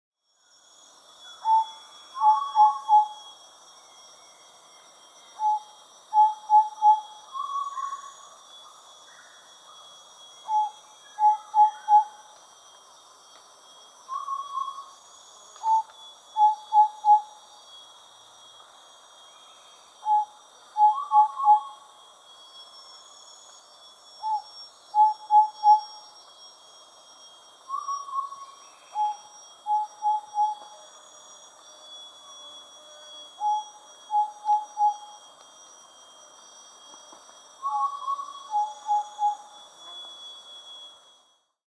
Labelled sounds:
Fluffy-backed Tit-Babbler (Macronus ptilosus)
- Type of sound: song
- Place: Yong trail. Taman Negara, Pahang, Malaysia
- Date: 2014-05-31 11:00